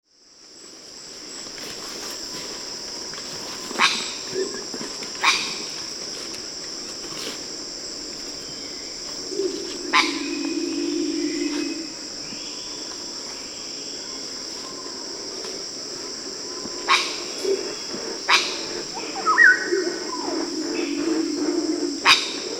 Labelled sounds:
Halmahera Paradise-crow (Lycocorax pyrrhopterus)
- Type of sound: call
- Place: Lolobata National Park, Binagara Halmahera, Indonesia
- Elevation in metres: 190
- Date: 2015-01-03 08:51